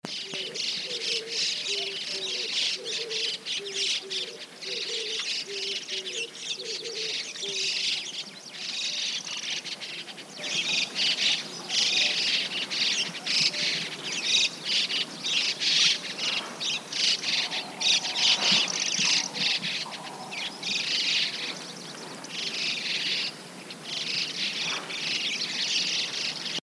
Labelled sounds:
White-cheeked Starling (Spodiopsar cineraceus)
- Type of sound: flight call
- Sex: male
- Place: Honghe National Nature Reserve, Heilongjiang, China
- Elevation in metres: 50
- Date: 2012-07-01 05:00
- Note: Small flock (c7 individuals) passing by